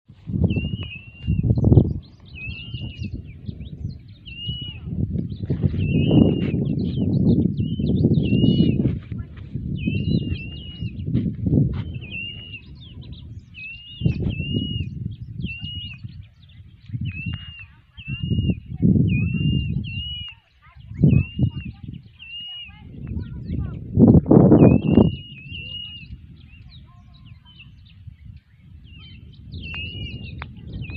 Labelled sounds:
Blue-naped Mousebird (Urocolius macrourus)
- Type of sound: song
- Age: adult
- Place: Mandegee farm, oloitoktok, Kenya
- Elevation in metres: 1500
- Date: 2022-04-21 10:40